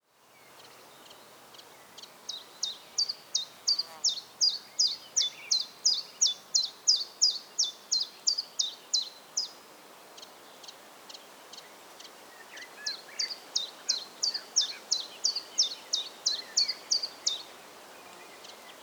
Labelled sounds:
Common Chiffchaff (Phylloscopus collybita)
- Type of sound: song
- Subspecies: collybita
- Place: Andon, Alpes-Maritimes, Provence-Alpes-Côte d'Azur, France
- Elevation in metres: 1100
- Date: 2016-05-28 11:20